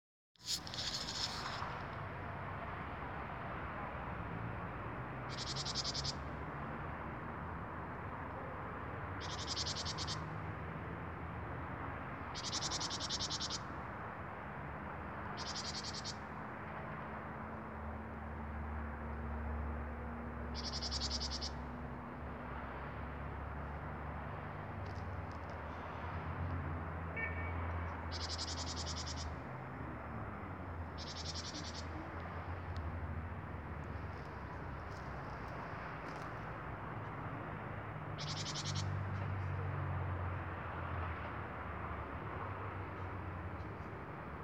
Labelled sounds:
Great Tit (Parus major)
- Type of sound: alarm call
- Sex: male
- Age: adult
- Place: Shahroud, Shahrud, Semnan Province, Iran
- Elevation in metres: 1400
- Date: 2020-10-25 16:30